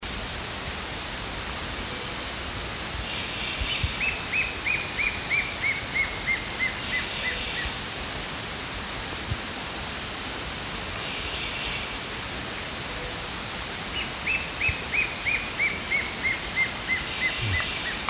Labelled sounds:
White-flanked Antwren (Myrmotherula axillaris)
- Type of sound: song
- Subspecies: melaena
- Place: Sucumbíos: Mirador de Lumbaqui, Ecuador
- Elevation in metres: 800
- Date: 2012-03-27 06:30